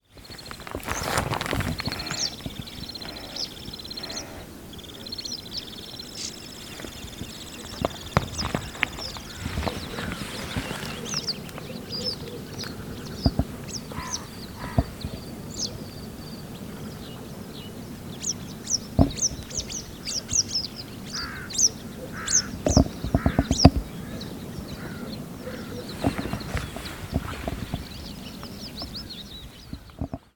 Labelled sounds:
Western Yellow Wagtail (Motacilla flava)
- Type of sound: call
- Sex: male
- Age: adult
- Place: Salekhard, Priuralsky District, Yamalo-Nenetskiy, Russian Federation
- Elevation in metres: 10
- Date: 2018-06-07 16:00